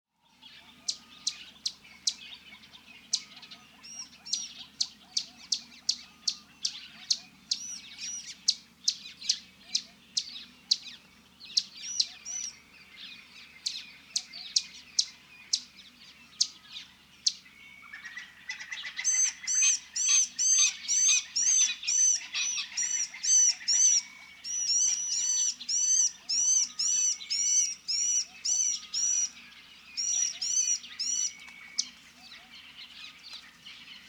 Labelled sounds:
Tawny-flanked Prinia (Prinia subflava)
- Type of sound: call
- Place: Manyeleti Game Reserve, South Africa
- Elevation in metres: 360
- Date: 2023-08-31 07:00